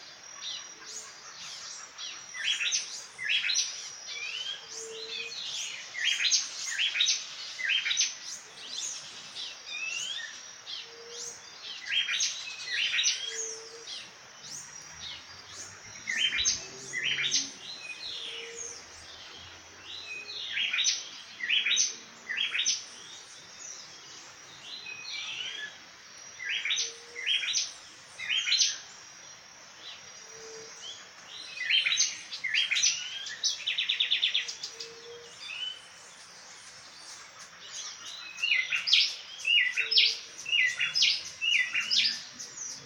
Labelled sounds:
Bay Wren (Cantorchilus nigricapillus)
- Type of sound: song